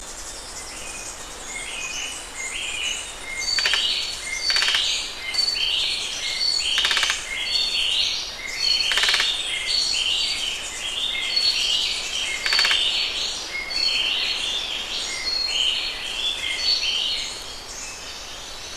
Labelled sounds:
Black-billed Mountain Toucan (Andigena nigrirostris)
- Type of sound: bill rattle
- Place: Dinira National Park, Lara, Venezuela
- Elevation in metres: 2400
- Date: 2000-07-23 07:00
- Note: ID certainty 100%. (Archiv. tape 111 side B track 3 seq. A)